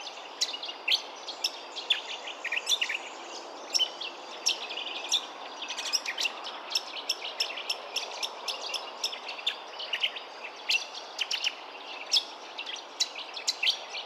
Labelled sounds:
Brown Honeyeater (Lichmera indistincta)
- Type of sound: song